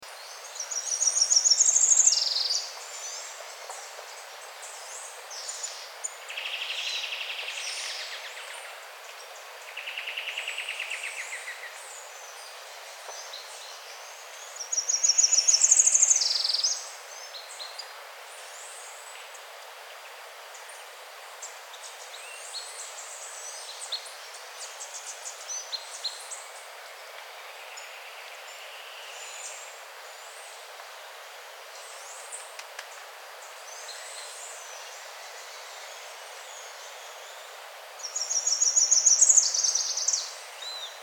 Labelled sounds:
Tropical Parula (Setophaga pitiayumi)
- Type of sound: song
- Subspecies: pitiayumi
- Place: La Escalera, Sierra de Lema, Bolívar, Venezuela
- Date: 2007-01-01 08:20